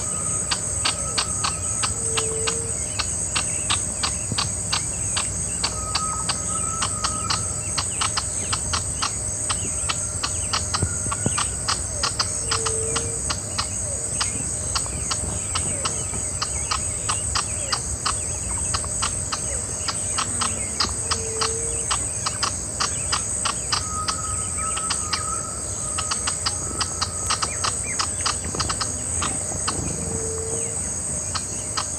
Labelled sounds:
Lesser Hornero (Furnarius minor)
- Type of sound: alarm call